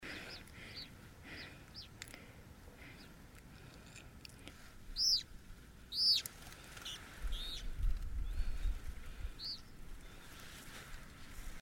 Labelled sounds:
Dark-winged Miner (Geositta saxicolina)
- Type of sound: alarm call, call
- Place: Casapalca, Huarochirí, Lima Region, Peru
- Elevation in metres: 4700
- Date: 2011-01-10 13:30
- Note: The bird was calling incessantly